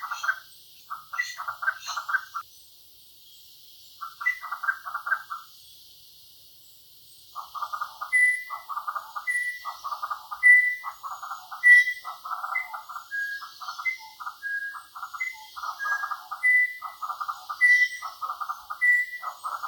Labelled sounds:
Song Wren (Cyphorhinus phaeocephalus)